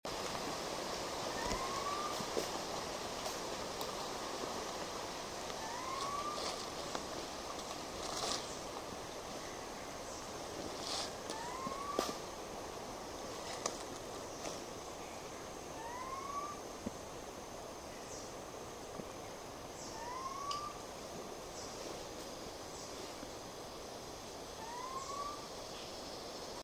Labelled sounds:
Numfor Paradise Kingfisher (Tanysiptera carolinae)
- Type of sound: call
- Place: Bruyadori, Biak Numfor Regency, Papua, Indonesia
- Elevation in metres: 20
- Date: 2015-06-06 11:30
- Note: Anxiety or contact calls from Numfor P-K